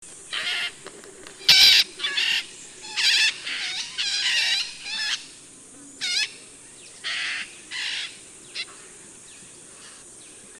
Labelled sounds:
Long-tailed Parakeet (Psittacula longicauda)
- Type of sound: call
- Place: Havelock Island, Andamans, India
- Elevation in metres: 10
- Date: 2006-12-23 07:40